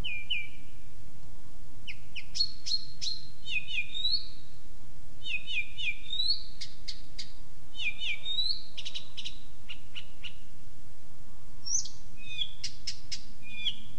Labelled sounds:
Blyth's Reed Warbler (Acrocephalus dumetorum)
- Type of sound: song